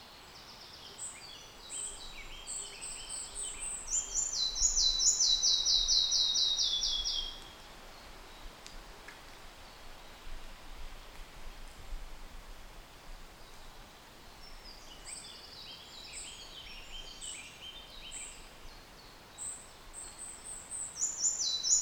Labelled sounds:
Red-breasted Flycatcher (Ficedula parva)
- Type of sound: song